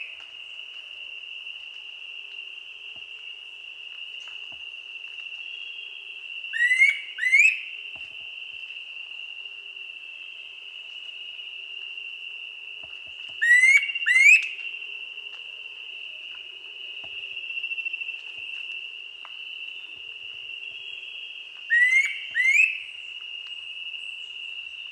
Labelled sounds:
Santa Marta Antpitta (Grallaria bangsi)
- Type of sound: song